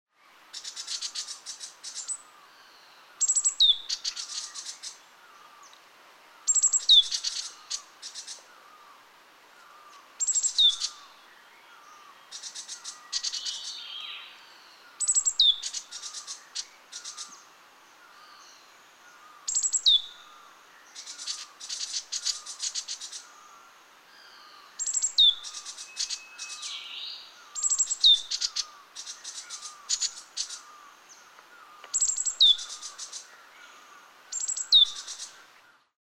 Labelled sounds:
Green-backed Tit (Parus monticolus)
- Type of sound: call, song
- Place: Eagle Nest, Lama camp area, Arrunachal Pradesh, India
- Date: 2018-03-29 18:00